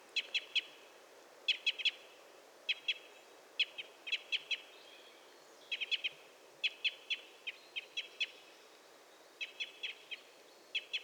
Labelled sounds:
Red Crossbill (Loxia curvirostra)
- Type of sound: alarm call, call
- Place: Grande-Rivière Château, Jura, Bourgogne-Franche-Comté, France
- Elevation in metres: 1100
- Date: 2021-04-18 07:30